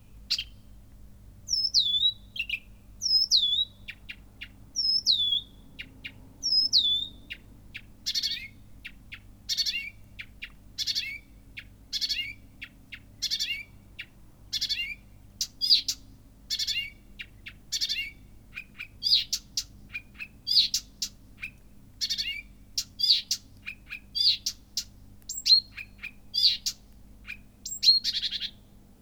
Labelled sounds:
Blyth's Reed Warbler (Acrocephalus dumetorum)